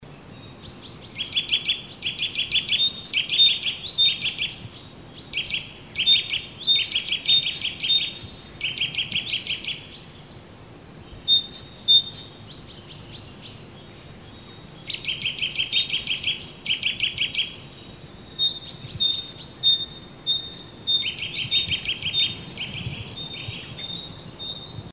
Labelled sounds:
Eurasian Nuthatch (Sitta europaea)
- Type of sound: song
- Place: Dyrehaven, Denmark
- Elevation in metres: 25
- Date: 1983-04-17
- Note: Tape ref. B_180-197